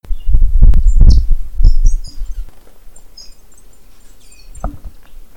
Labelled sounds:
Buff-throated Warbling Finch (Microspingus lateralis)
- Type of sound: call
- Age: adult
- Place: Itamonte, Minas Gerais, Brazil
- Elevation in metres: 2100
- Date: 2021-09-24 11:01